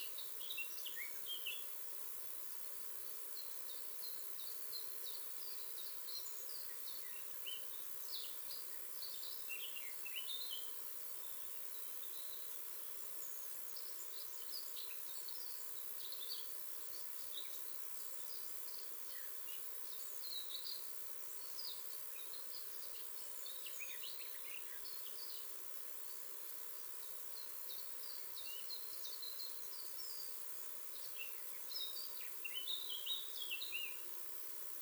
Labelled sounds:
Eurasian Blackcap (Sylvia atricapilla)
- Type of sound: song